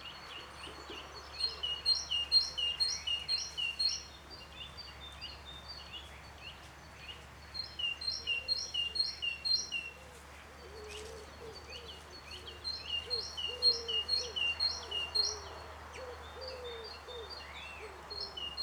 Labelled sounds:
Great Tit (Parus major)
- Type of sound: song